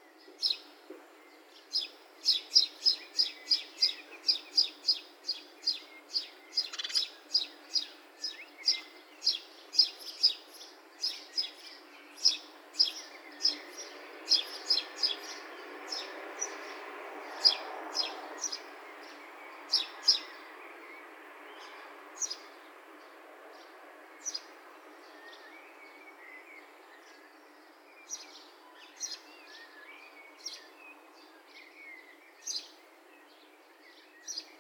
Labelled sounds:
House Sparrow (Passer domesticus)